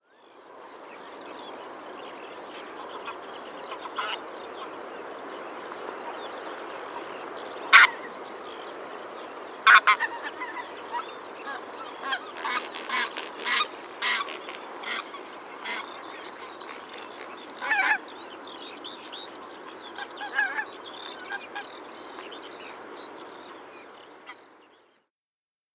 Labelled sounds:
Taiga Bean Goose (Anser fabalis)
- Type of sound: call, flight call
- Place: Hjälstaviken, Sweden
- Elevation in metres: 15
- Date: 2021-03-27 10:30